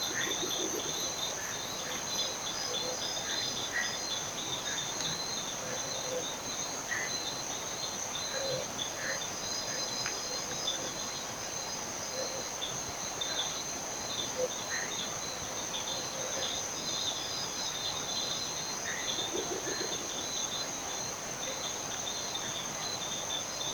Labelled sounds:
Band-bellied Owl (Pulsatrix melanota)